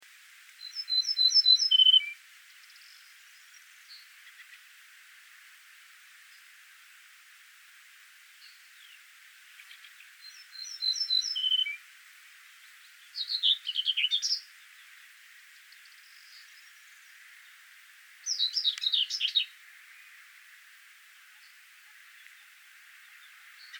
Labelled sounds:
Ortolan Bunting (Emberiza hortulana)
- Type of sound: song
- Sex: male
- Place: Syberia, Mława County, Mazowieckie, Poland
- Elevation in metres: 120
- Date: 2013-05-20 13:30